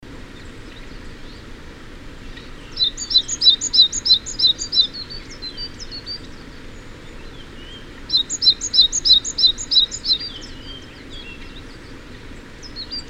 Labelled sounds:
Japanese Tit (Parus minor)
- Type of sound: call, song
- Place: Chino, Nagano Prefecture, Japan
- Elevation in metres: 2200
- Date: 2008-02-23 06:45